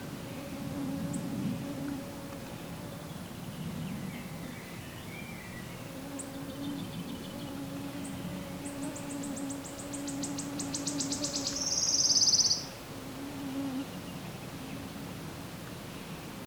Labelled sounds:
Wood Warbler (Phylloscopus sibilatrix)
- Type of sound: song